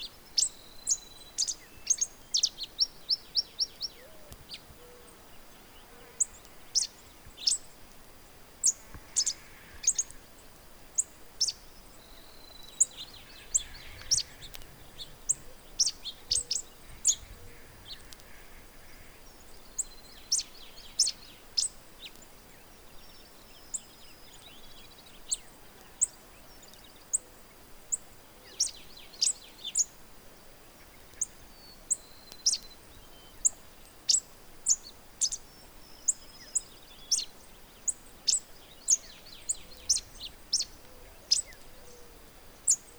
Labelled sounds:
Botteri's Sparrow (Peucaea botterii)
- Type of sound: song